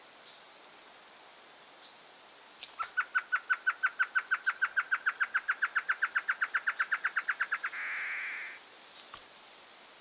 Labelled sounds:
Great Antshrike (Taraba major)
- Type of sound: song
- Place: Mapiri (near Achipiri), Larceja, Departamento de La Paz, Bolivia
- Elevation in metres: 1000
- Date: 2021-12-01 17:31